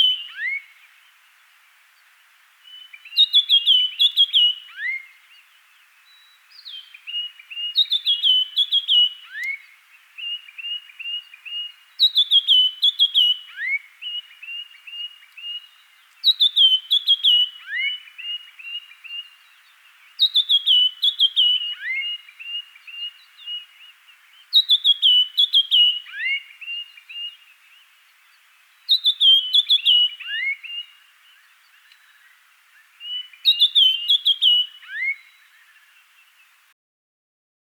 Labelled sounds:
White-browed Scrub Robin (Cercotrichas leucophrys)
- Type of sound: song